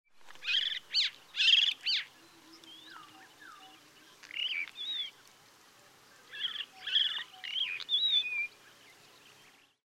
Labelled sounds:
Sooty Chat (Myrmecocichla nigra)
- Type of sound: song
- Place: Kalwelwa area, Mwinilunga, North-Western province, Zambia
- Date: 2019-09-21 07:30